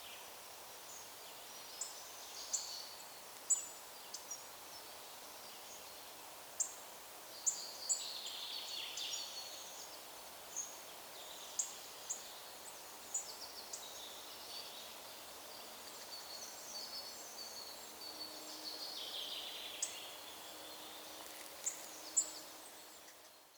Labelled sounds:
Hawfinch (Coccothraustes coccothraustes)